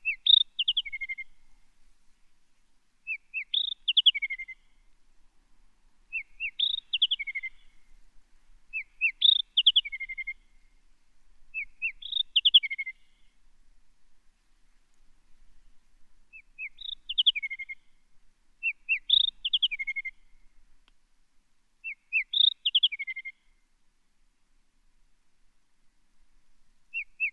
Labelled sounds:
Rufous Fieldwren (Calamanthus campestris)
- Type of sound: song